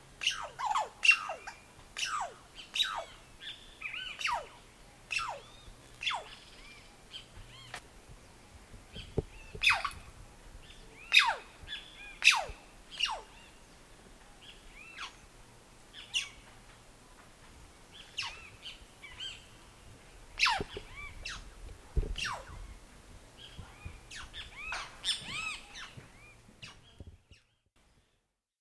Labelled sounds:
White-throated Magpie-Jay (Calocitta formosa)
- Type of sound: call